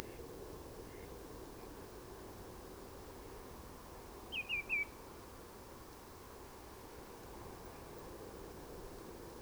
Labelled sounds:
Common Greenshank (Tringa nebularia)
- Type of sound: call, flight call
- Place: Tacumshin Lake (East End), County Wexford, Ireland
- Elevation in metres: 0
- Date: 2024-04-13 21:30